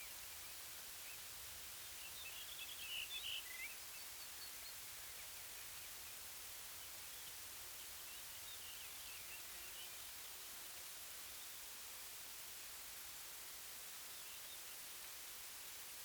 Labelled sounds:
Common Rock Thrush (Monticola saxatilis)
- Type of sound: song